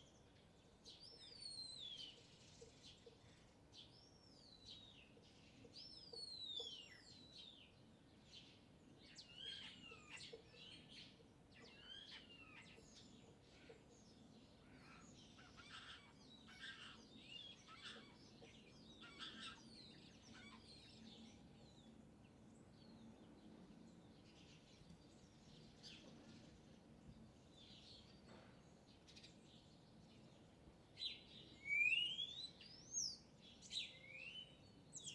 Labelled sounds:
Common Starling (Sturnus vulgaris)